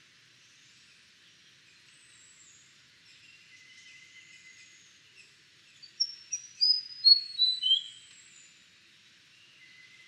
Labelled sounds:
White-throated Fantail (Rhipidura albicollis)
- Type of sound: song